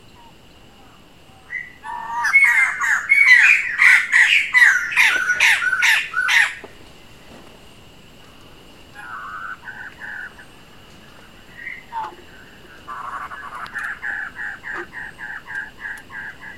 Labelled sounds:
White-crested Laughingthrush (Garrulax leucolophus)
- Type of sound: song
- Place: Si Satchanalai National Park (near Ban Kaeng), Si Satchanalai District, Sukhothai, Thailand
- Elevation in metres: 650
- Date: 2020-08-12 14:00